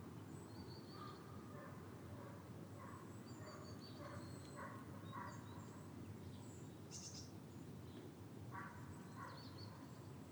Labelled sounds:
Eurasian Blue Tit (Cyanistes caeruleus)
- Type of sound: call